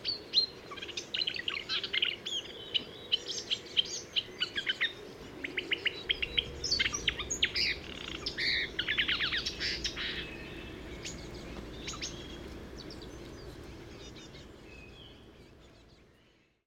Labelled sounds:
Marsh Warbler (Acrocephalus palustris)
- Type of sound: song